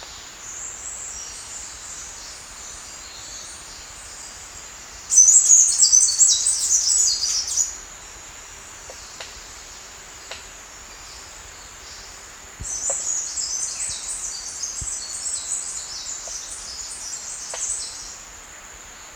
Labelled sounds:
Sao Tome Paradise Flycatcher (Terpsiphone atrochalybeia)
- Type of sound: call